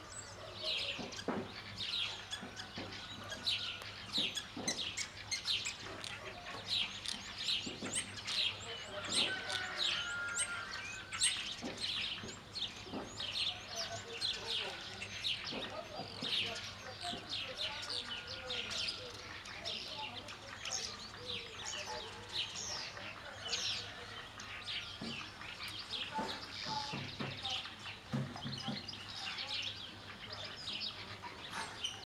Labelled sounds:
Common Starling (Sturnus vulgaris)
- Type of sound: song